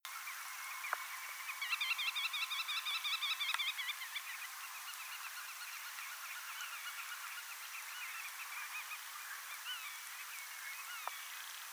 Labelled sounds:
Black-tailed Godwit (Limosa limosa)
- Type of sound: song
- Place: Onnen, Haren, Groningen, Netherlands
- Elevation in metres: 0
- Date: 2016-05-22 23:35